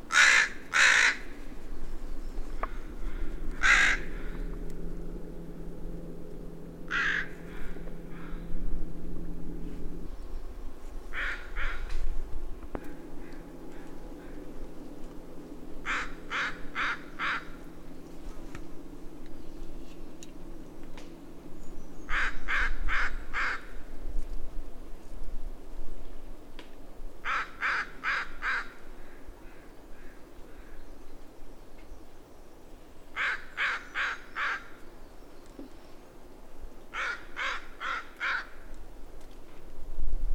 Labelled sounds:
American Crow (Corvus brachyrhynchos)
- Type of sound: call